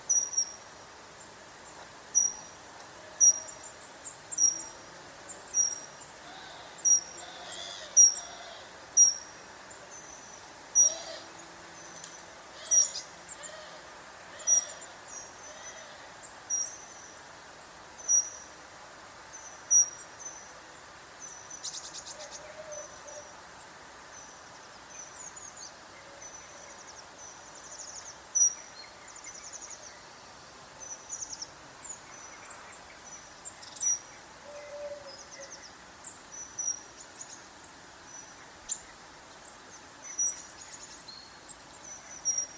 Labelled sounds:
Dunnock (Prunella modularis)
- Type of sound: call
- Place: Brederolaan, Eindhoven, Noord-Brabant, Netherlands
- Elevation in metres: 20
- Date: 2021-09-25 07:27